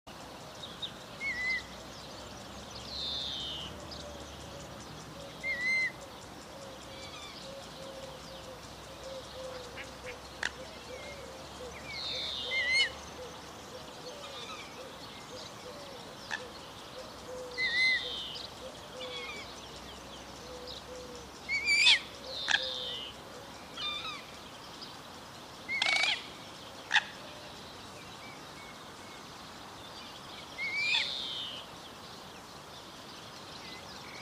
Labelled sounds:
Eurasian Coot (Fulica atra)
- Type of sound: call
- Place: parque del alamillo, sevilla, andalucía, Spain
- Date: 2015-06-28